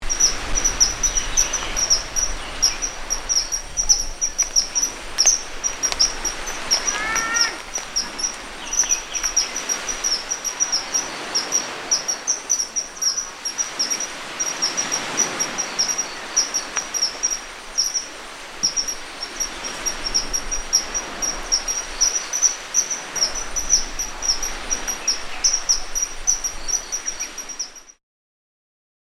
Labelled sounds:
Cerulean Kingfisher (Alcedo coerulescens)
- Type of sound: alarm call
- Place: Baluran National Park, Java, Indonesia
- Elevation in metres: 0